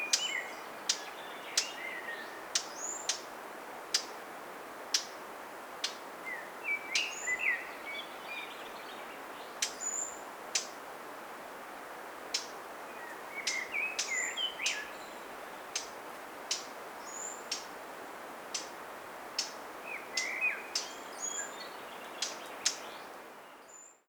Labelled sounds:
Eurasian Blackcap (Sylvia atricapilla)
- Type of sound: call